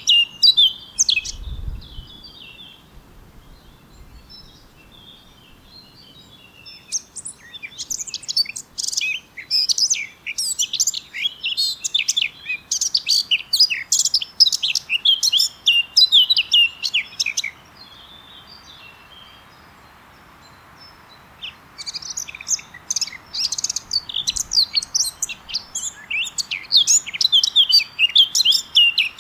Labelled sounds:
Eurasian Blackcap (Sylvia atricapilla)
- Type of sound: song